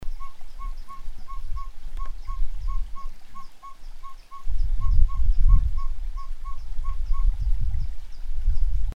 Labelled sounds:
Costa Rican Pygmy Owl (Glaucidium costaricanum)
- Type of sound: call
- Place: Cerro Colorado, Comarca Ngobe-Bugle (formerly Chiriqui province), Panama
- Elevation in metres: 1500
- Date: 2014-08-22 13:00